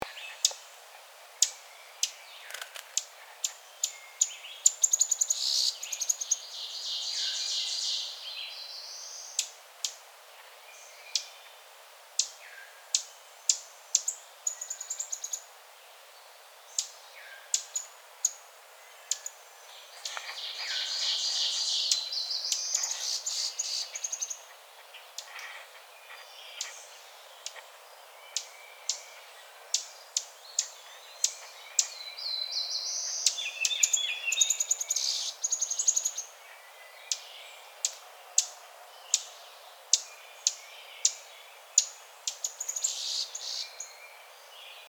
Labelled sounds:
Black-throated Blue Warbler (Setophaga caerulescens)
- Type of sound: call
- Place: Goshen, Hampshire Co., Massachusetts, United States
- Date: 2008-06-20 10:00
- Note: Calls from a male; in this cut there are normal chip notes which accelerate into the 'agitated trill' referred to in BNA. Primary song of another male audible in the background